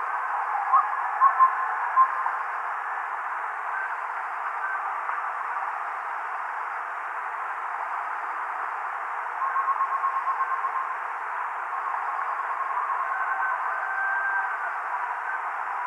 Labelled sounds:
Collared Owlet (Taenioptynx brodiei)
- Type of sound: song